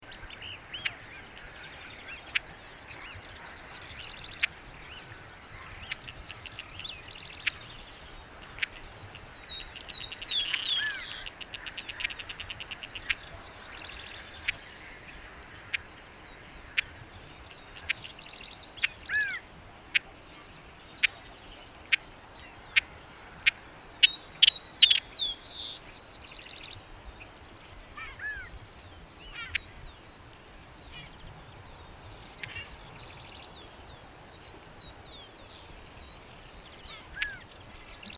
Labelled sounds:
Ticking Doradito (Pseudocolopteryx citreola)
- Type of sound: song
- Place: Maipo River mouth, V Region, Chile
- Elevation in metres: 0
- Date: 2012-11-03 09:30
- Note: natural vocalizations from a bird displaying at the top of some tall (3m) high grass in dense dune vegetation at the edge of the river. While displaying the bird would put its bill straight up into the air and rock back and forth on the stalk